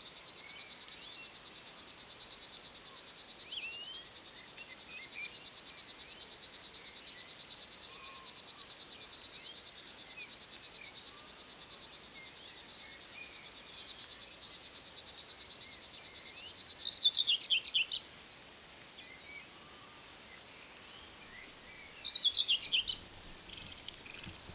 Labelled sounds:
River Warbler (Locustella fluviatilis)
- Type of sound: song